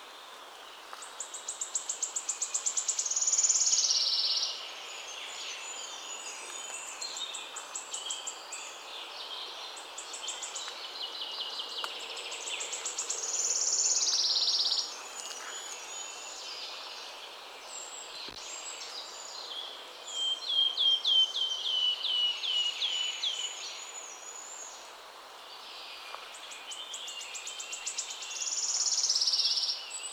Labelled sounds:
Wood Warbler (Phylloscopus sibilatrix)
- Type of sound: song